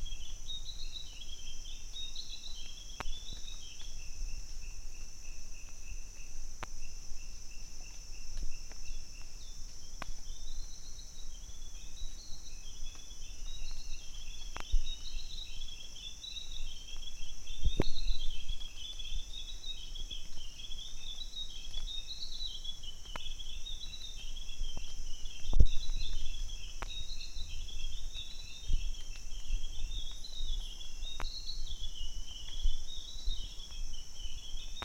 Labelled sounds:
Forest Robin (Stiphrornis erythrothorax)
- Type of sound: song